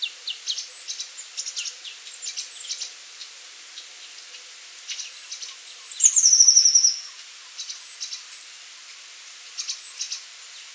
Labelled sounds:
Eurasian Blue Tit (Cyanistes caeruleus)
- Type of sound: call, song
- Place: Straumsbukta SNI, Norway
- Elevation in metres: 10
- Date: 2021-02-27 15:00